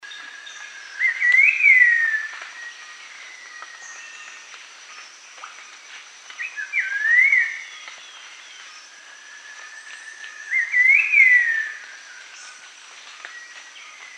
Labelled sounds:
Slate-colored Grosbeak (Saltator grossus)
- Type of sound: song
- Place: Reserva Biológica do Jarú, Ji-Paraná, Rondônia, Brazil
- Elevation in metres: 250
- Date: 2006-09-11 07:35
- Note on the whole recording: DCB 548-2